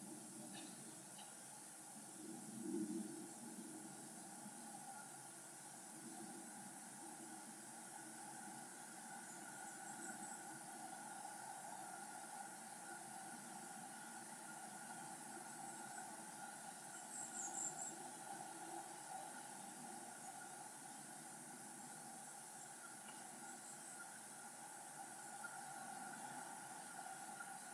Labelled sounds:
Goldcrest (Regulus regulus)
- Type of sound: call
- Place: Bobingen / Schwettinger -in Bayern, Germany
- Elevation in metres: 516
- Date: 2021-12-26